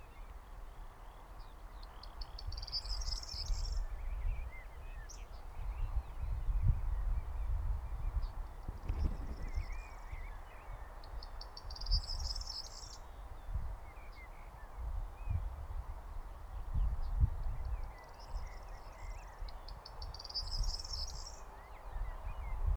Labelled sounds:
Corn Bunting (Emberiza calandra)
- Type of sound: song
- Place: Gmina Góra (near Radosław), górowski, Dolnośląskie, Poland
- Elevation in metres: 80
- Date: 2020-05-14 19:10